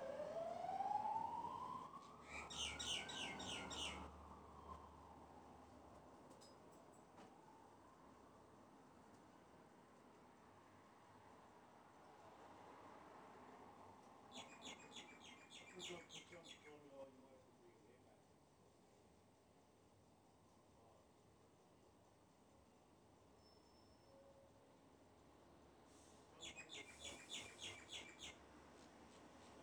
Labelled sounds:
Common Myna (Acridotheres tristis)
- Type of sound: song